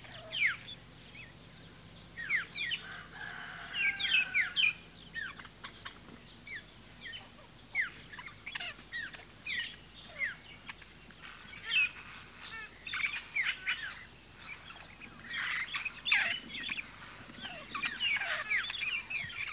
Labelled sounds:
Red-lored Amazon (Amazona autumnalis)
- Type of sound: call